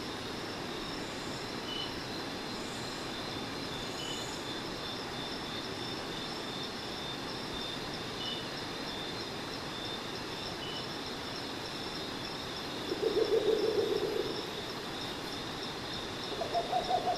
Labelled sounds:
Band-bellied Owl (Pulsatrix melanota)
- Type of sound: song